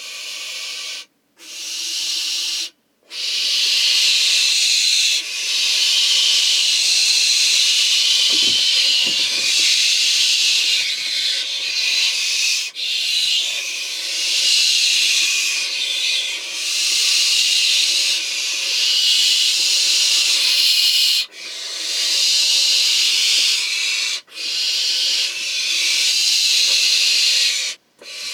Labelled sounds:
Western Barn Owl (Tyto alba)
- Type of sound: begging call